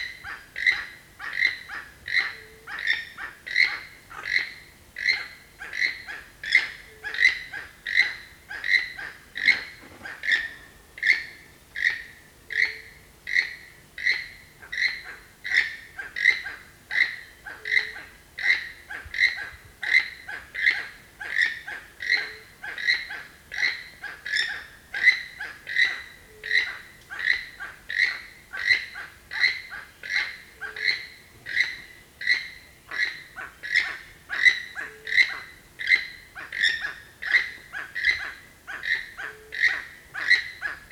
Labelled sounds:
Keel-billed Toucan (Ramphastos sulfuratus)
- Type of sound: song